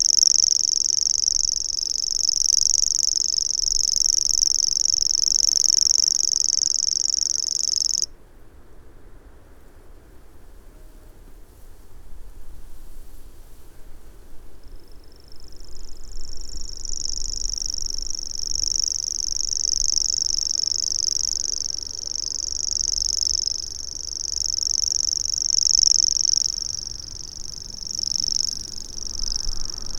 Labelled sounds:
Common Grasshopper Warbler (Locustella naevia)
- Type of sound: song